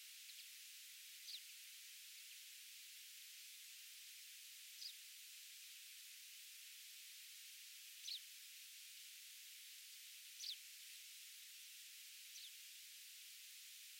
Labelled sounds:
Tawny Pipit (Anthus campestris)
- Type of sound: flight call
- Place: Bertem, Vlaams-Brabant, Vlaanderen, Belgium
- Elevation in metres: 20
- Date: 2020-08-13 07:00